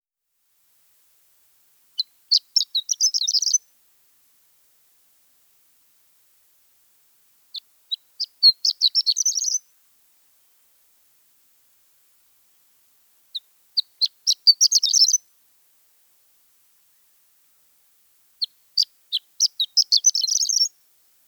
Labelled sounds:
Horned Lark (Eremophila alpestris)
- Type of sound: song
- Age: adult
- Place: Marron Valley Rd, Dulzura, San Diego County, California, United States
- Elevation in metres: 360
- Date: 2023-06-10 06:59